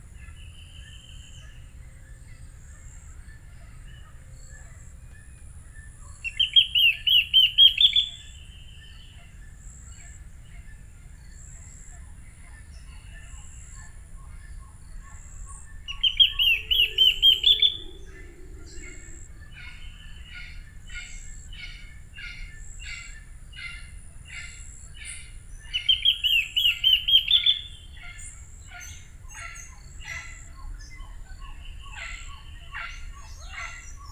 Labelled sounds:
Dusky Antbird (Cercomacroides tyrannina)
- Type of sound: song